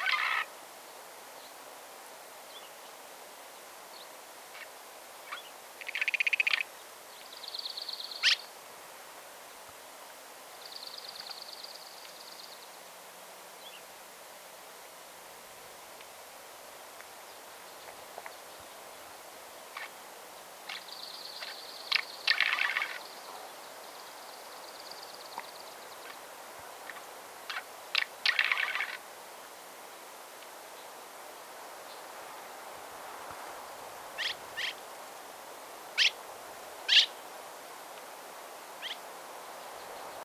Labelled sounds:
Greater Striped Swallow (Cecropis cucullata)